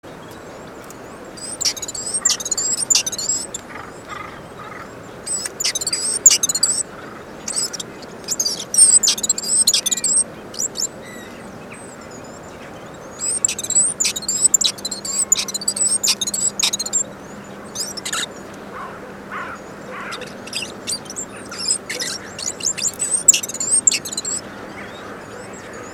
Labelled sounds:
Great Tit (Parus major)
- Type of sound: subsong
- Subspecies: major
- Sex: male
- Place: Cheboksary, gorod Cheboksary, Республика Чувашская - Чувашия, Russian Federation
- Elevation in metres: 190
- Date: 2015-02-22 10:00